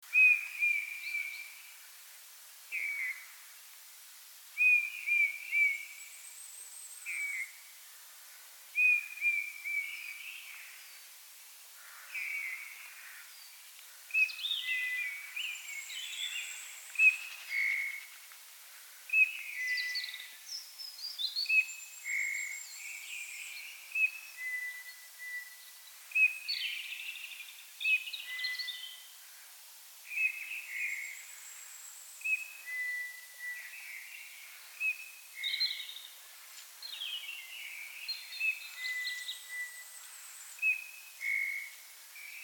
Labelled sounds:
Eurasian Bullfinch (Pyrrhula pyrrhula)
- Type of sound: dialect, song
- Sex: male
- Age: adult
- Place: Flachtenbergmoor, near Gut Kerschlach, Weilheim-Schongau, Oberbayern, Bayern, Germany
- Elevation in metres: 700
- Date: 2020-03-29 08:51
- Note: this morning at least 10 Bullfinches were very active by calling and singing. In this area Bullfinches mostly seem to sing two very fine special motives, consisting of three descending elements or a sound leap with two elements, both to hear in this short cut of a long recording. Really like a dialect! Long recording XC595642